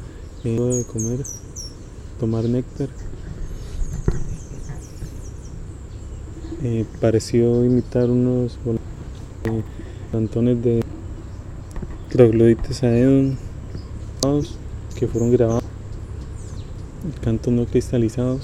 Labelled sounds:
Scaly-breasted Hummingbird (Phaeochroa cuvierii)
- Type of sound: song